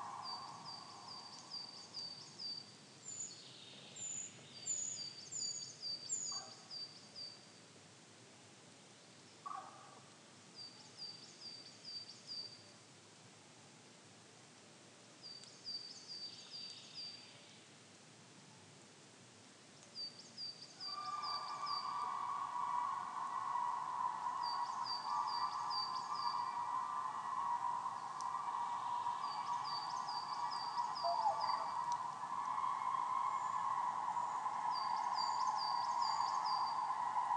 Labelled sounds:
Common Crane (Grus grus)
- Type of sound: song